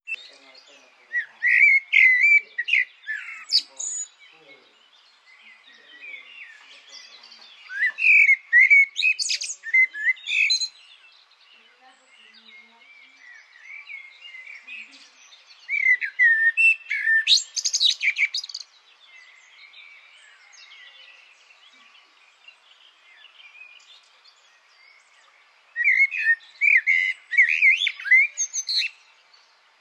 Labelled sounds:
Common Blackbird (Turdus merula)
- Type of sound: song
- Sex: male
- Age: adult
- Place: Valle de Turón-Mieres-Asturias, Spain
- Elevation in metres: 420
- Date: 2023-06-06 19:30